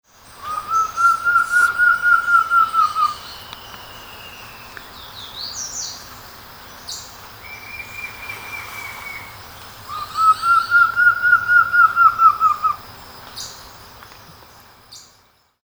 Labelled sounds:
Plumbeous Antvireo (Dysithamnus plumbeus)
- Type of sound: canto
- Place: RPPN Serra Bonita, Camacan-BA, Bahia, Brazil
- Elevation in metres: 900
- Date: 2017-12-09 07:50
- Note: remarks:Macho adulto; habitat:Mata Atlântica; recorder:Sony PCM-M10; microphone:Não; volume setting:8.; weather:Nublado